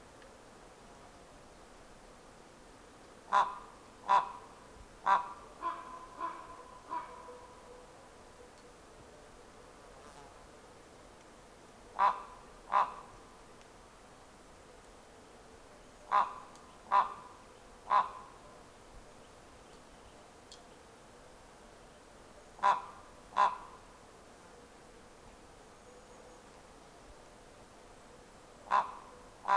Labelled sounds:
Northern Raven (Corvus corax)
- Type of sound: call